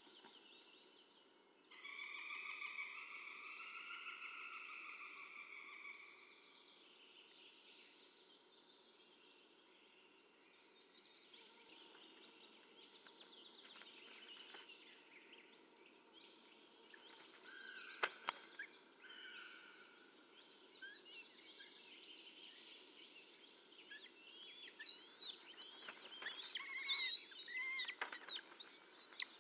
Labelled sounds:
Northern Goshawk (Accipiter gentilis)